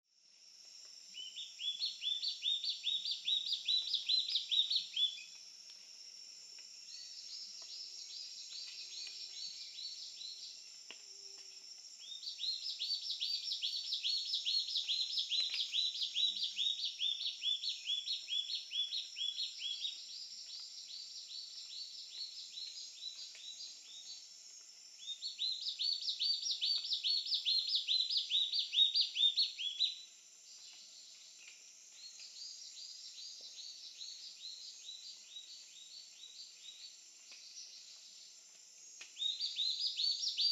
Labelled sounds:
Spot-backed Antbird (Hylophylax naevius)
- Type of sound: song
- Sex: male
- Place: ARCC, Madre de Dios, Peru
- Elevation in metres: 240
- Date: 2013-03-02 06:15
- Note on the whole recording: Two males singing, at least one female and another male were present